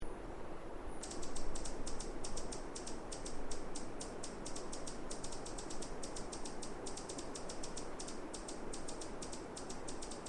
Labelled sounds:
Fork-tailed Woodnymph (Thalurania furcata)
- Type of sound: call
- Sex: female
- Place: Cabanas Copalinga, Zamora, Zamora-Chinchipe, Ecuador
- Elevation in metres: 1100
- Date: 2011-04-30 08:48
- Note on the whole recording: agitated alarm calls from female